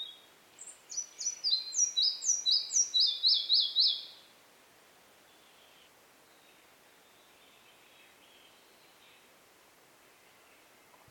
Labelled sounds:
Red-breasted Flycatcher (Ficedula parva)
- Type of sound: song